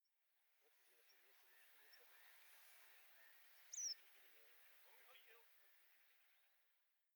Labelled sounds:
Red-throated Pipit (Anthus cervinus)
- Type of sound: flight call
- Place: Breskens, Telpost, Netherlands
- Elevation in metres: 10
- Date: 2021-05-09 09:09